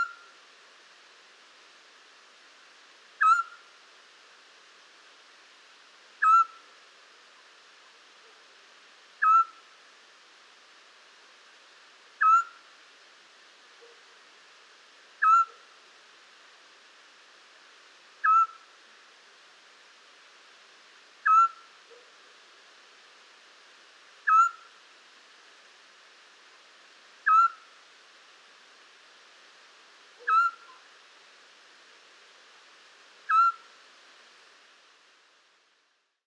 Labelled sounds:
Eurasian Scops Owl (Otus scops)
- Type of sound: song